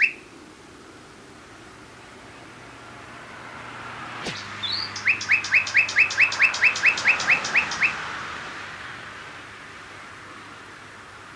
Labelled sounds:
Thrush Nightingale (Luscinia luscinia)
- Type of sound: song